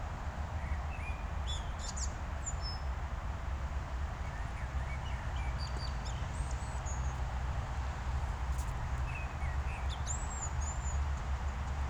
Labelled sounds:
Common Blackbird (Turdus merula)
- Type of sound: song